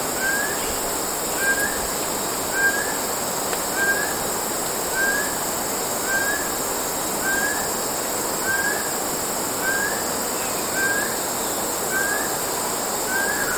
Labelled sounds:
Rufous-collared Kingfisher (Actenoides concretus)
- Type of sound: call
- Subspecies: borneanus
- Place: Paya Maga, Sarawak, Borneo, Malaysia
- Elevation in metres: 1200
- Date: 2014-11-01 10:00